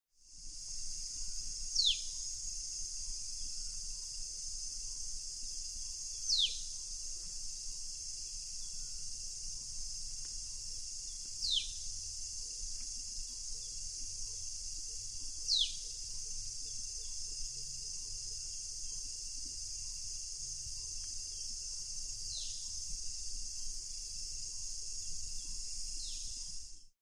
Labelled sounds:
Purple-throated Cuckooshrike (Campephaga quiscalina)
- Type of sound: call
- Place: Atewa Range, Sagyimase, Ghana
- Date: 2022-03-11 16:30